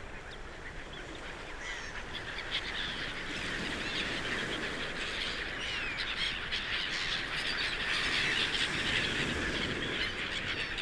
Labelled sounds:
Black-headed Gull (Chroicocephalus ridibundus)